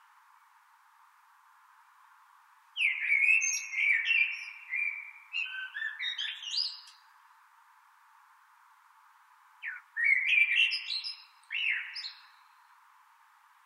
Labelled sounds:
Common Blackbird (Turdus merula)
- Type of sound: song